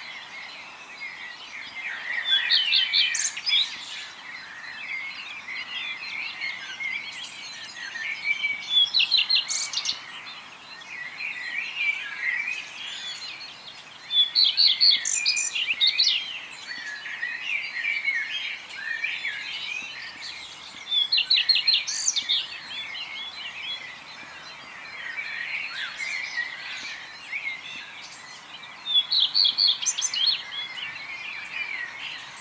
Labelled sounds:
Common Redstart (Phoenicurus phoenicurus)
- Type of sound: song